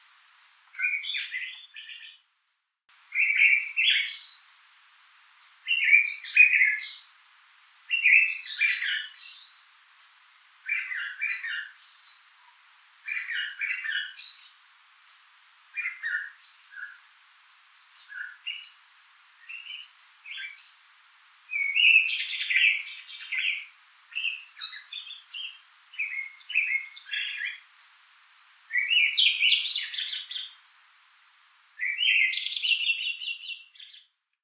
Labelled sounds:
Karoo Thrush (Turdus smithi)
- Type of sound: call
- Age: adult
- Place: City of Matlosana (near Klerksdorp), Southern DC, North West, South Africa
- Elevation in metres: 1300
- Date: 2020-01-28 04:30
- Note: Calling from well developed suburban garden